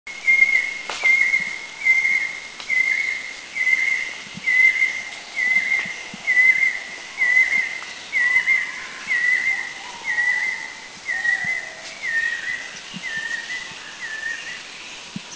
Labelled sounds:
Banded Kingfisher (Lacedo pulchella)
- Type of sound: song
- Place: Trail to Krung Ching Waterfall, Khao Luang National Park, Thailand
- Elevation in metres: 300
- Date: 2009-12-28 08:00